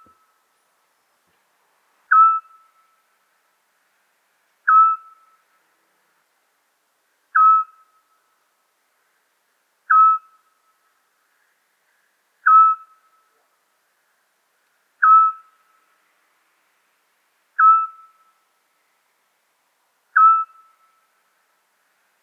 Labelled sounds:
Eurasian Scops Owl (Otus scops)
- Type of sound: song